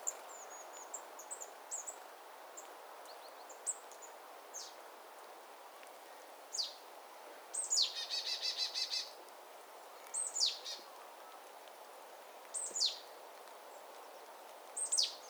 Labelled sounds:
Marsh Tit (Poecile palustris)
- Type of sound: call